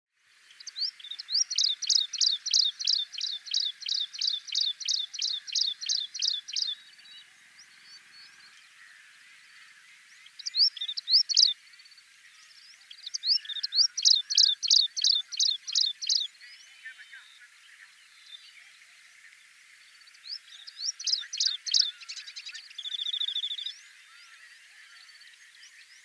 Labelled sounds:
Rufous-fronted Prinia (Prinia buchanani)
- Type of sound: song
- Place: Bund Baretha area, India
- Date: 2019-04-07 08:30